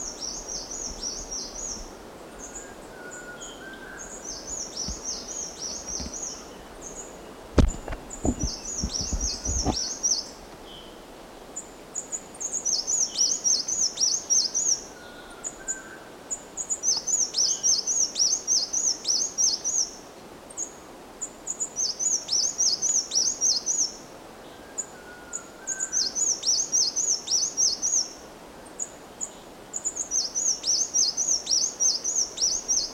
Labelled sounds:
Capped Conebill (Conirostrum albifrons)
- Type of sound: song